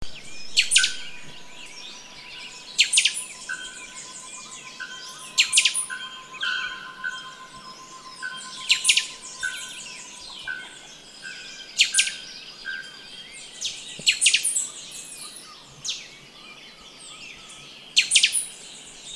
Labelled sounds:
Buffy-fronted Seedeater (Sporophila frontalis)
- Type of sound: song
- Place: São Miguel Arcanjo, São Paulo, Brazil
- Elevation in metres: 800
- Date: 2014-10-19 11:00